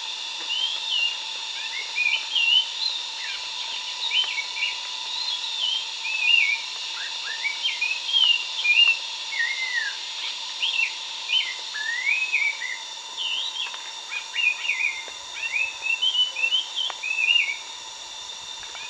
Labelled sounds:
Striated Wren-Babbler (Ptilocichla mindanensis)
- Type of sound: song